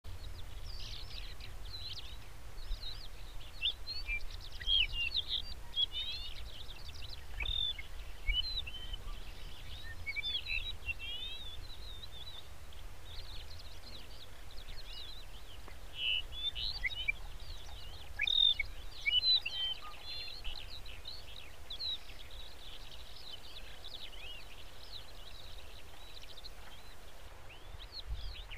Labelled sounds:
Dupont's Lark (Chersophilus duponti)
- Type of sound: song
- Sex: male
- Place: el planerón, belchite, zaragoza, aragón, Spain
- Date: 2017-04-24
- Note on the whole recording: Grabado en estepa árida, con matorral ralo